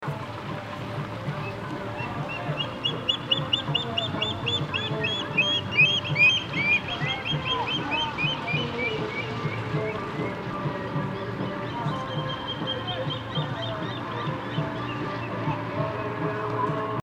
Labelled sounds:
Senegal Thick-knee (Burhinus senegalensis)
- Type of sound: song
- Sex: female, male
- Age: adult
- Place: Sheyakhah Oula, Aswan 1, Aswan Governorate, Egypt
- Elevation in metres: 90
- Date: 2022-01-20 17:00